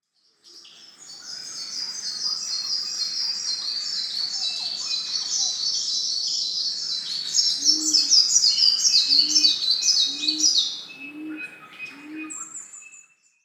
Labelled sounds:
Large-billed Scrubwren (Sericornis magnirostra)
- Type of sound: song
- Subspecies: viridior
- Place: Mt Lewis, Queensland, Australia
- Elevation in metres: 550
- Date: 2017-01-24 07:30